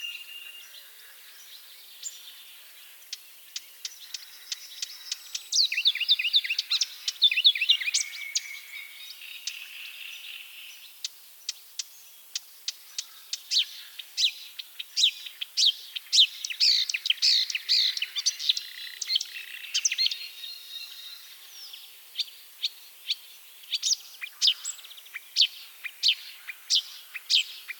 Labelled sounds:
Marsh Warbler (Acrocephalus palustris)
- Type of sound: song